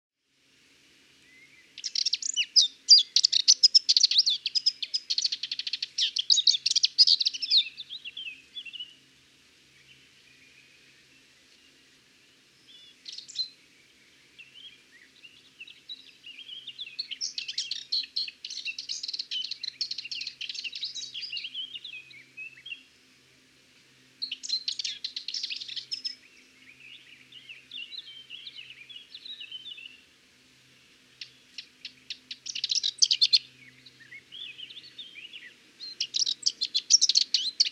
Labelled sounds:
Subalpine Warbler (Sylvia cantillans)
- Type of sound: song
- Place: Le Chaffaut-Saint-Jurson, Alpes-de-Haute-Provence, Provence-Alpes-Côte d'Azur, France
- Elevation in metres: 550
- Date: 2011-05-16